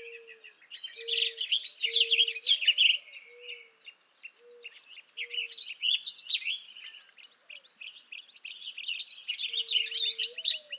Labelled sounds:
Warbling Vireo (Vireo gilvus)
- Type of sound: song